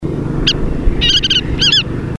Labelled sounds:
Collared Pratincole (Glareola pratincola)
- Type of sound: flight call
- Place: near bhavnagar, India
- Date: 2012-10-05